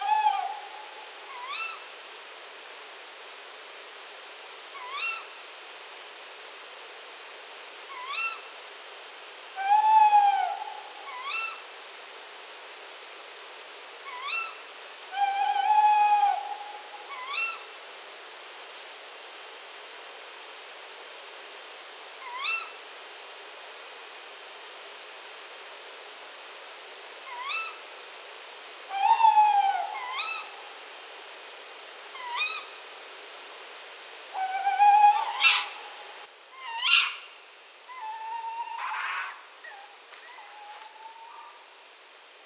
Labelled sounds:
Tawny Owl (Strix aluco)